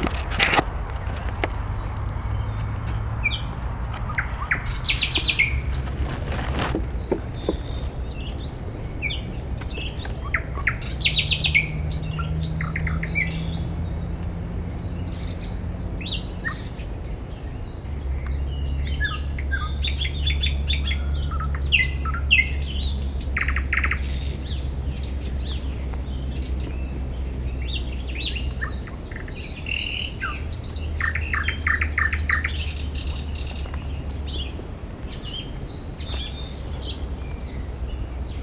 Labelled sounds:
Thrush Nightingale (Luscinia luscinia)
- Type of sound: song